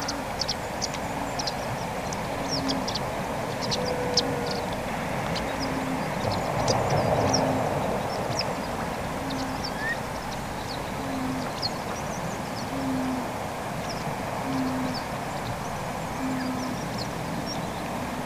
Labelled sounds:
Western Yellow Wagtail (Motacilla flava)
- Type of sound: flight call
- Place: Ireland (near Ballyvoge), Cork, County Cork, Ireland
- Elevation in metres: 50
- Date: 2021-08-29 07:30